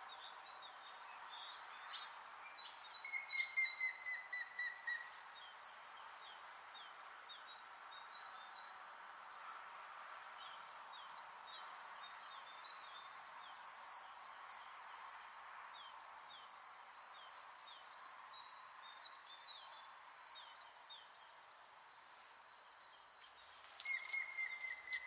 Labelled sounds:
Grey-headed Woodpecker (Picus canus)